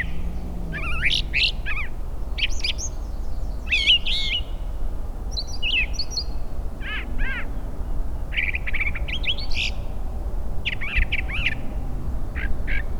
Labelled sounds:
Brown Thrasher (Toxostoma rufum)
- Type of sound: song